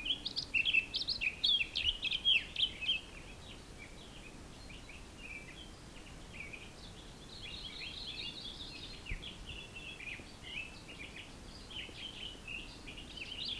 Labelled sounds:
Townsend's Solitaire (Myadestes townsendi)
- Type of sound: song